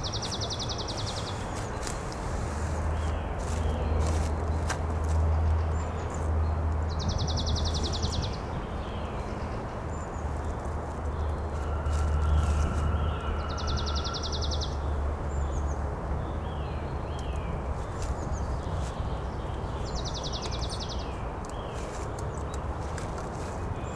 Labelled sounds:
Marsh Tit (Poecile palustris)
- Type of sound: song